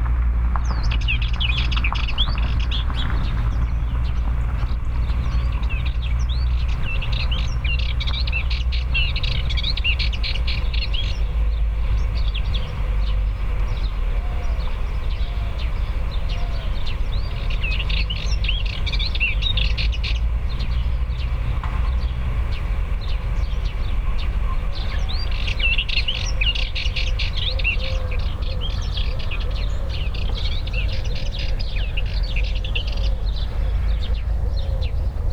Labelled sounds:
Sardinian Warbler (Curruca melanocephala)
- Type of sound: song
- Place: Mas d'Agon, Camargue, France
- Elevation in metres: 0
- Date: 2023-07-13 09:00